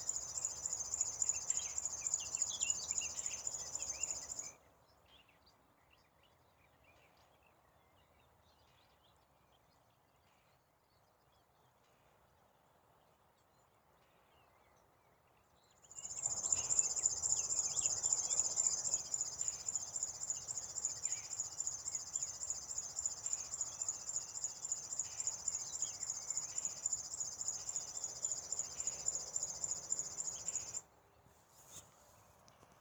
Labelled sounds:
River Warbler (Locustella fluviatilis)
- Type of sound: song